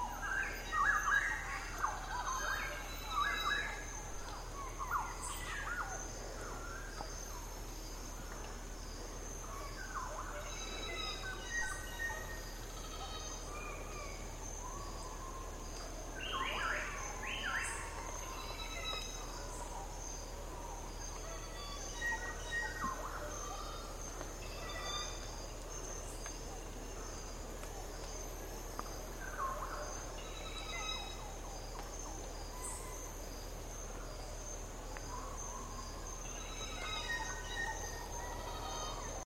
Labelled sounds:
Southern Variable Pitohui (Pitohui uropygialis)
- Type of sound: call